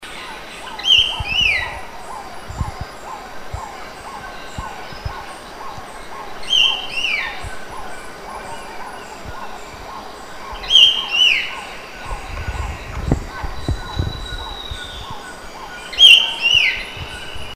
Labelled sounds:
Ringed Antpipit (Corythopis torquatus)
- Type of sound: call
- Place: Brazil Rio Purus, state of Acre, Brazil
- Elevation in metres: 100
- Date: 2007-08-29 08:00